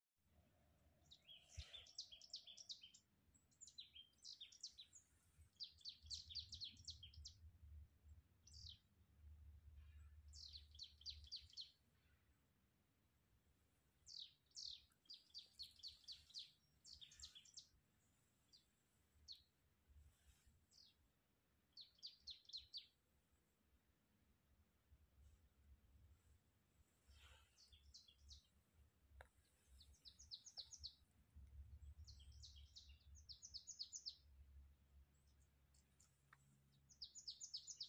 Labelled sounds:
Marsh Tit (Poecile palustris)
- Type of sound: duet
- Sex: female, male
- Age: adult
- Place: Limido Comasco, Province of Como, Lombardy, Italy
- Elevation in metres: 280
- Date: 2024-02-21 14:30